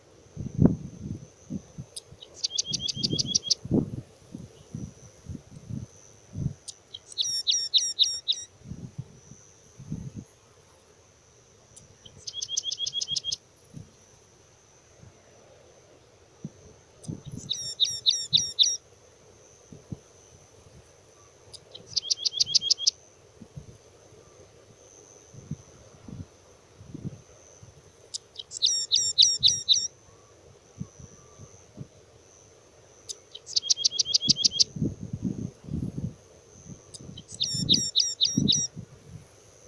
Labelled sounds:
Grass Wren (Cistothorus platensis)
- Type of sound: song